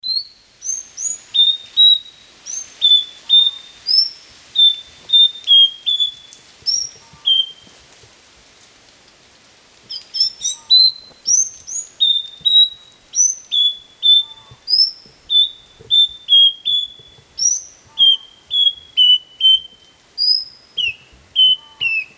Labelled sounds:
Northern Nightingale-Wren (Microcerculus philomela)
- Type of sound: song
- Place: Selva Negra, Nicaragua
- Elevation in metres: 1400
- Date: 2011-03-29